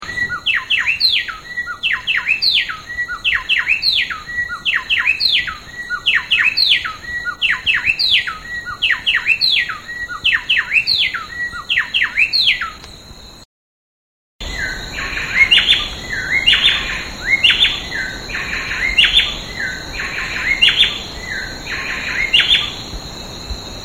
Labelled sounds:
Moustached Wren (Pheugopedius genibarbis)
- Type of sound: Song (duet)
- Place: Serranía Pilón, Pilón Lajas Biosphere Reserve, Beni, Bolivia
- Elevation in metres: 350
- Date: 1998-02-06 7:10